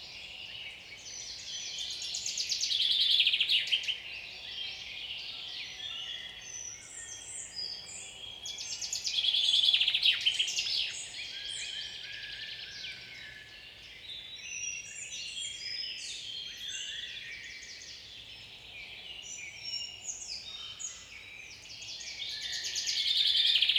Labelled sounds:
Common Chaffinch (Fringilla coelebs)
- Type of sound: song